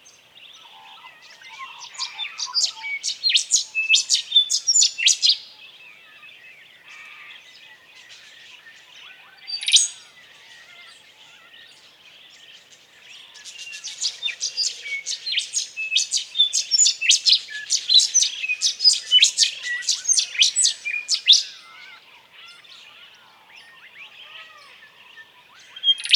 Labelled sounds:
Rufous Songlark (Cincloramphus mathewsi)